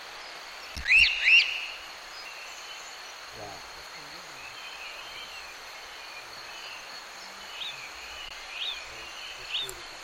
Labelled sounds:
Piping Crow (Corvus typicus)
- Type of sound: call, song
- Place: Lore Lindu National Park, Sulawesi, Indonesia
- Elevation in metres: 1900
- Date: 2014-09-10 09:30